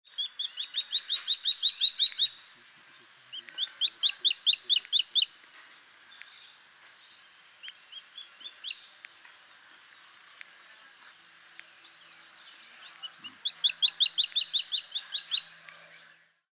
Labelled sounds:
Gabar Goshawk (Micronisus gabar)
- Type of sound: call
- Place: Roy's Rest Camp, Namibia
- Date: 2016-11-22 11:00